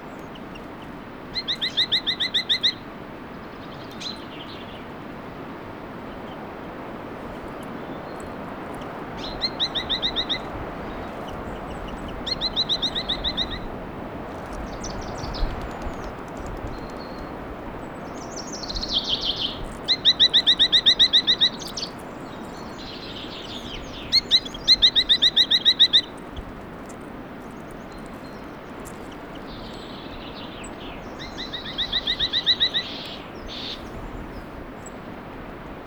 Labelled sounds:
Corsican Nuthatch (Sitta whiteheadi)
- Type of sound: alarm call